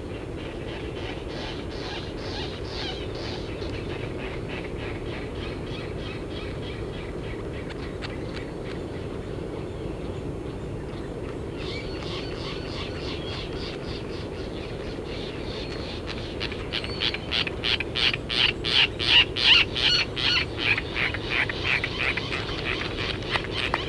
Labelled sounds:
White Tern (Gygis alba)
- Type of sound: call